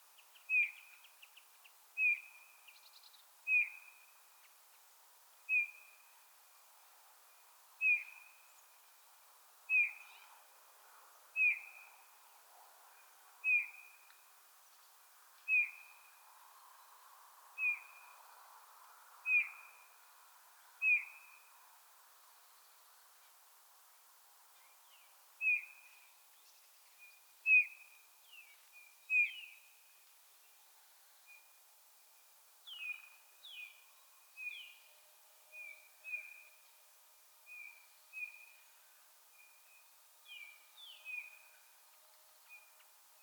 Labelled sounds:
Eurasian Bullfinch (Pyrrhula pyrrhula)
- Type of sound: call